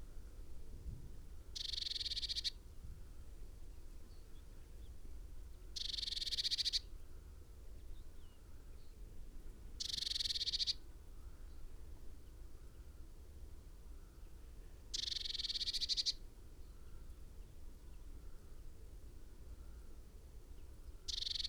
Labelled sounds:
Eurasian Blue Tit (Cyanistes caeruleus)
- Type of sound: call